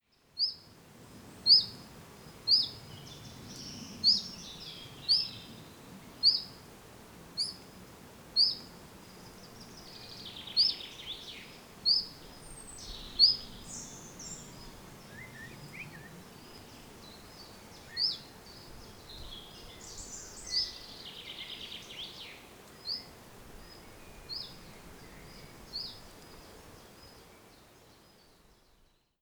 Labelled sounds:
Common Chiffchaff (Phylloscopus collybita)
- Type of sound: call
- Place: Naturpark Stromberg-Heuchelberg, Baden-Württemberg, Germany
- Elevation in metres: 340
- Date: 2017-06-10 13:40
- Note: Sweeoo call. Mixed forest. Common Chiffchaff (Phylloscopus collybita) sweeoo calls 2017